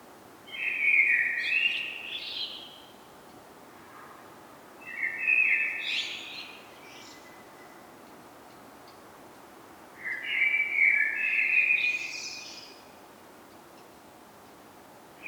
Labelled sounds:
Common Blackbird (Turdus merula)
- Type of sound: song